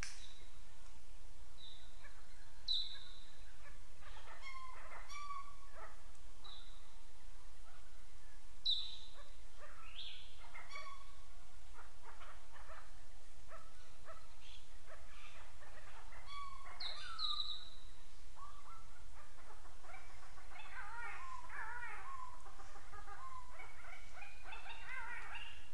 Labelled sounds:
Grey-crowned Babbler (Pomatostomus temporalis)
- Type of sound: song
- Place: Kakadu, West Arnhem Shire, Northern Territory [Plot K07], Australia
- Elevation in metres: 40
- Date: 2018-05-02 06:50
- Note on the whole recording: Recorded by Song Meter SM4 acoustic recorder, left at all sites for 4 days, with 10 min segments selected at 0650AM each day and analysed